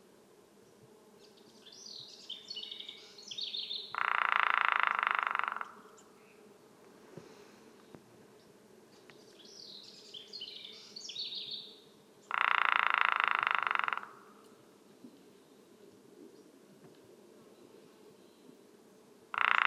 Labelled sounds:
Hairy Woodpecker (Leuconotopicus villosus)
- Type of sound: drumming